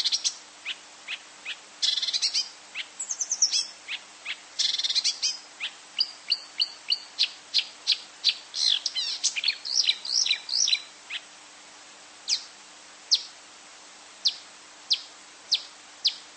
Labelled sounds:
Marsh Warbler (Acrocephalus palustris)
- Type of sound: song